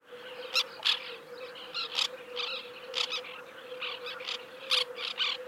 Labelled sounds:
White-winged Tern (Chlidonias leucopterus)
- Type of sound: flight call
- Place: Biebrzański NP, Gmina Jaświły, Mońki County, Podlaskie Voivodeship, Poland
- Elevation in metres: 110
- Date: 2022-06-05 14:20
- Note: marshes & bushes along a river bank